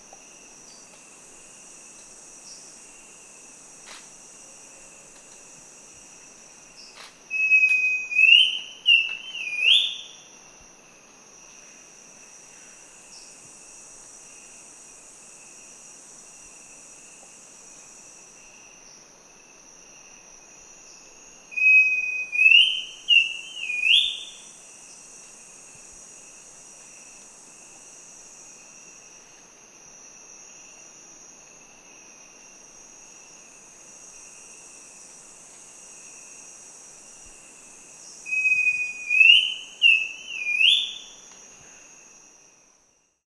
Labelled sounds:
Brown-winged Schiffornis (Schiffornis turdina)
- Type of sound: canto